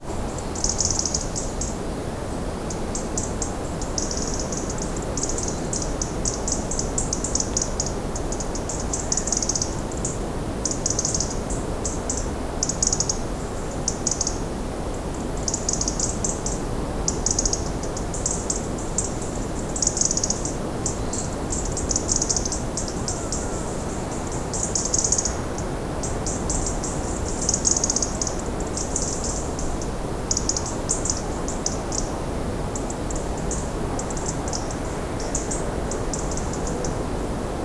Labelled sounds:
European Robin (Erithacus rubecula)
- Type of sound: call
- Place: Vila Nova de Cacela (near Tavira), Vila Real de Santo António, Faro, Portugal
- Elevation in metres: 0
- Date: 2018-12-29 17:34